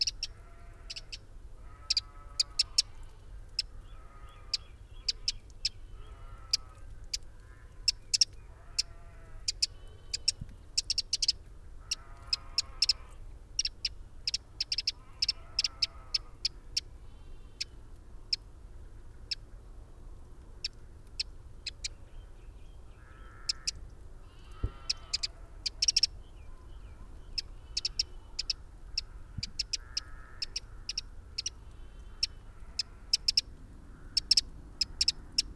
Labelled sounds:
Eurasian Wren (Troglodytes troglodytes)
- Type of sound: call
- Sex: male
- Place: Ryedale District (near Helperthorpe), North Yorkshire, England, United Kingdom
- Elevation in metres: 80
- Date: 2014-03-12 07:35
- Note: Wren calls ... not filtered ... parabolic